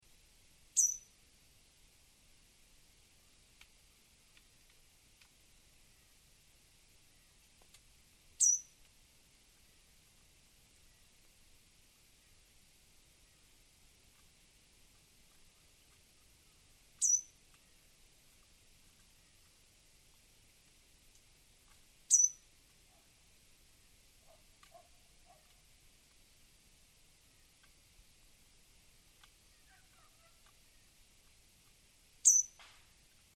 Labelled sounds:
White-rimmed Warbler (Myiothlypis leucoblephara)
- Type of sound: call
- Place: Gleba maior Reserva Biológica Estadual do Sassafrás, Doutor Pedrinho, Santa Catarina, Brazil
- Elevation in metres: 920
- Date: 2008-06-06